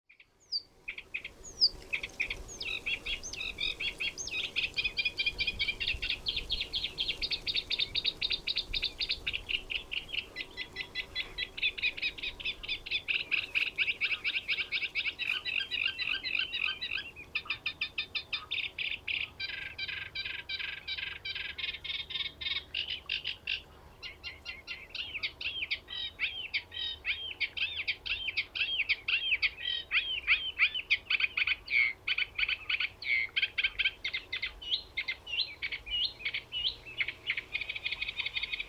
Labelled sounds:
Eurasian Reed Warbler (Acrocephalus scirpaceus)
- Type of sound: song
- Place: Åsnes, Hedmark, Norway
- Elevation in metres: 220
- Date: 2013-06-07 22:00